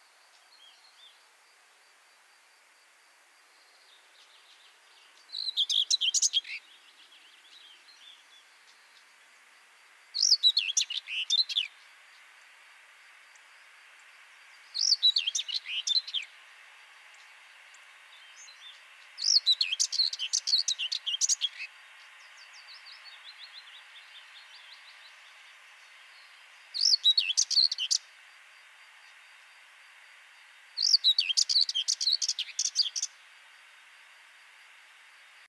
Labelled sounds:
Common Whitethroat (Curruca communis)
- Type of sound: song